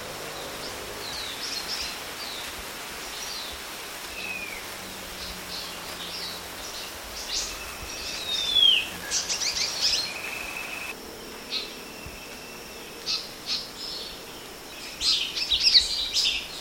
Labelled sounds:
Tanimbar Monarch (Carterornis castus)